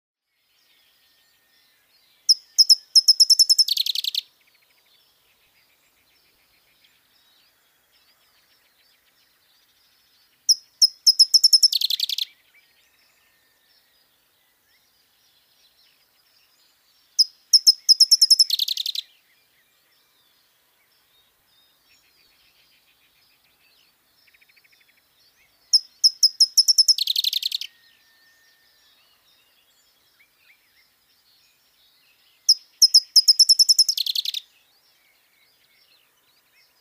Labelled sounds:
California Towhee (Melozone crissalis)
- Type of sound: song
- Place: Bird and Butterfly Garden, Tijuana River Valley Regional Park, San Diego Co, California, United States
- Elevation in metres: 10
- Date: 2020-05-22 07:04
- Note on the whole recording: singing from top of tree